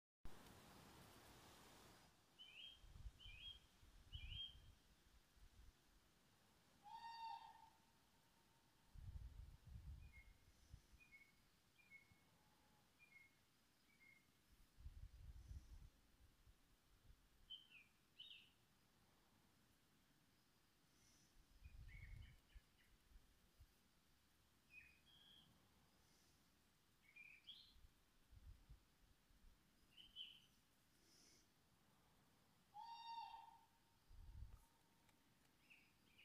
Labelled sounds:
Song Thrush (Turdus philomelos)
- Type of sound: call, song
- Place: Bräcke Municipality, Jämtlands län, Sweden
- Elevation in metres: 280
- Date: 2017-07-07 01:00
- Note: Soft continous song of a bird, call of another bird on second 6. Location at a lake in a forest during the night